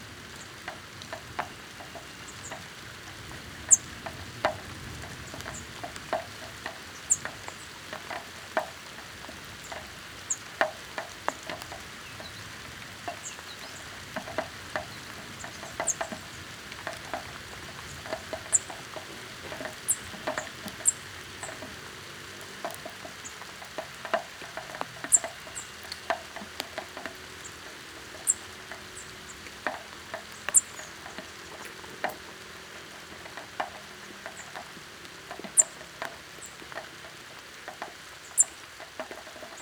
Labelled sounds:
Saffron-crowned Tanager (Tangara xanthocephala)
- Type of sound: call